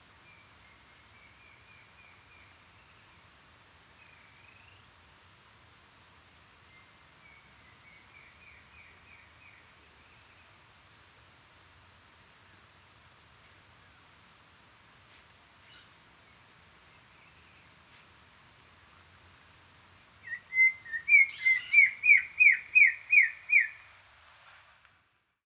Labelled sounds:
White-browed Antpitta (Hylopezus ochroleucus)
- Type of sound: song